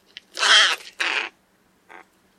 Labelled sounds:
Hooded Crow (Corvus cornix)
- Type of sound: subsong
- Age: juvenile
- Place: Berlin-Kreuzberg, Germany
- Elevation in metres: 40
- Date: 2022-08-15 07:58
- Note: Grunts of a juvenile Hooded crow (Corvus cornix). Urban enviroment with maple, poplar, basswood and plane trees, and also some bushes and lawns. Feeding place covered with gravel. 22°C, light wind e, humid, clear sky with a few clouds. WS853. Gain: 6 dB; NR: -9 dB; LPF: No; HPF: No. Bird ID verified by automatic wildlife camera